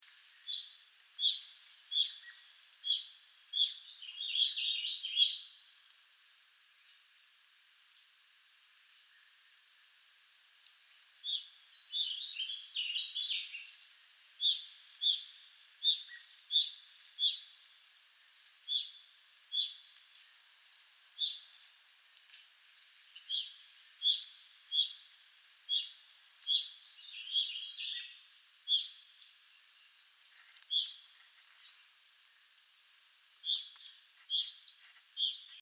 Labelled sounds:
Warbling Vireo (Vireo gilvus)
- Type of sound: alarm call, song
- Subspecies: brewsteri
- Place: Reserva Ecológica Sierra de San Juan--La Noria, Nayarit, Mexico
- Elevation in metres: 1400
- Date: 2019-04-25 11:02
- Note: scolding call in response to Colima Pygmy-Owl, another bird singing; subspecies assumes that this is a local breeder, not a singing winterer or migrant